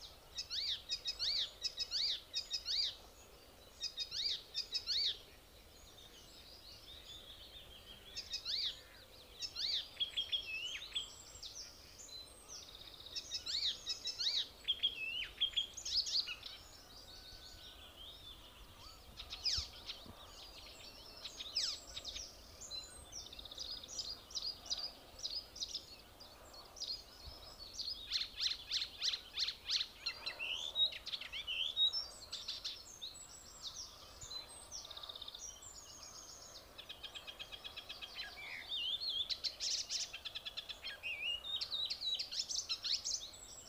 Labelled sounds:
Icterine Warbler (Hippolais icterina)
- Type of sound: song